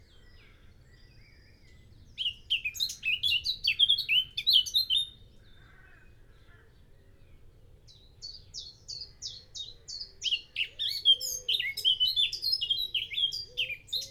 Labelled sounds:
Eurasian Blackcap (Sylvia atricapilla)
- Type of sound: song
- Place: Ryedale District (near Helperthorpe), North Yorkshire, England, United Kingdom
- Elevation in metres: 80
- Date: 2016-07-04 06:28